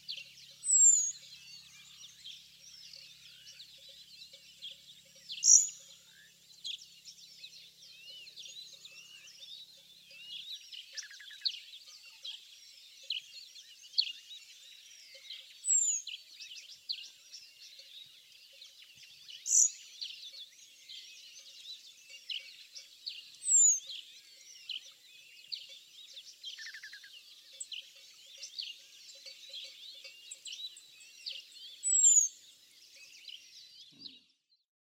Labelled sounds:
Bare-eyed Thrush (Turdus tephronotus)
- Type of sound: call